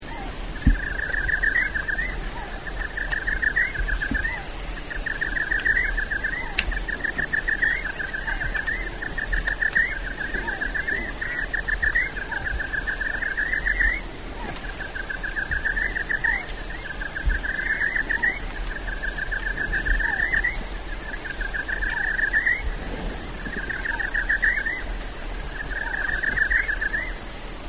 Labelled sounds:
Least Nighthawk (Chordeiles pusillus)
- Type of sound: call, song
- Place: Pampa de San Lorenzo, Riberalta, Beni, Bolivia
- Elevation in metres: 140
- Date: 1995-06-13 6:15